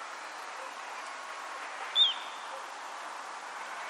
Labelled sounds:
Little Ringed Plover (Charadrius dubius)
- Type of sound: flight call, nocturnal flight call
- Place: Arrondissement de Vannes (near Sérent), Morbihan, Brittany, France
- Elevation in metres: 60
- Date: 2024-03-21 21:00